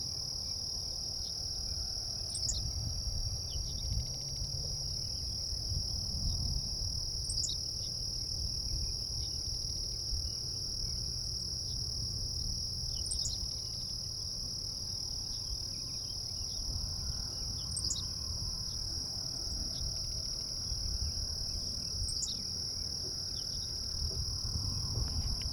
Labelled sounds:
Henslow's Sparrow (Centronyx henslowii)
- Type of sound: song
- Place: Kentucky (near Richmond), Madison County, Kentucky, United States
- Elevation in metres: 280
- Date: 2017-06-21 08:30
- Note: Cow Pasture with native warm season grasses. Mostly Indian Grass